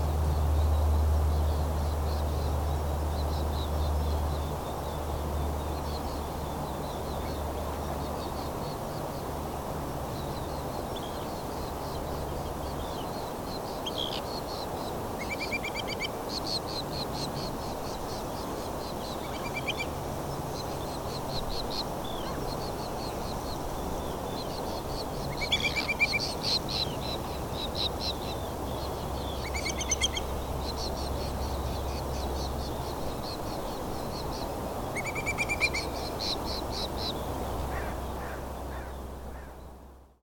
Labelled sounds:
Eurasian Whimbrel (Numenius phaeopus)